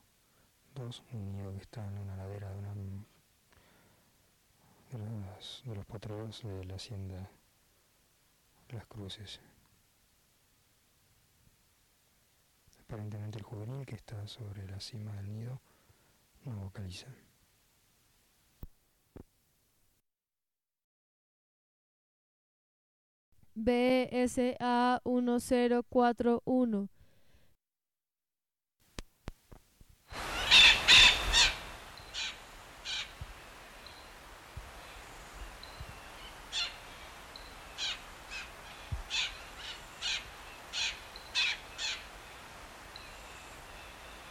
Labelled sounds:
Golden-plumed Parakeet (Leptosittaca branickii)
- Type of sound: call